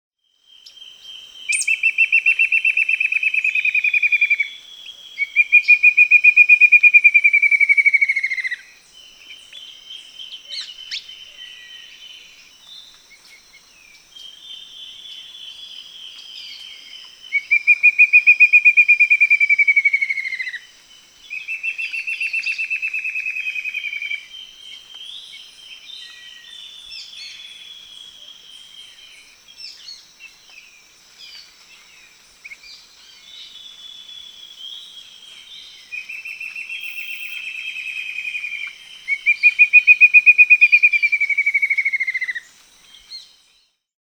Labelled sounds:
Spot-crowned Antvireo (Dysithamnus puncticeps)
- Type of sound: song
- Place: La Union Road, 6.5 km NW of Alto Tambo, Esmeraldas, Ecuador
- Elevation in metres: 650
- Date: 2012-02-21 7:50
- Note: Pair responding to playback. Primary forest along primitive road